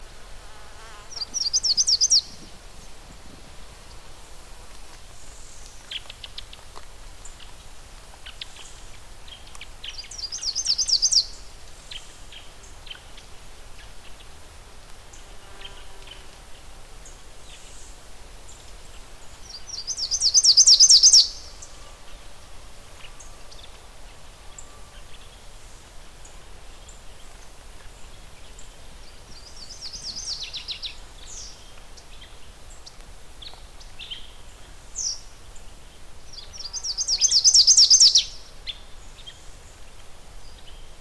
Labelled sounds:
Slate-throated Whitestart (Myioborus miniatus)
- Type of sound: song
- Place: Valle Nacional road, Oaxaca, Mexico
- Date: 2001-03-19 12:00
- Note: ID certainty 100%. (Archiv. tape 124 side B track 16 seq. C)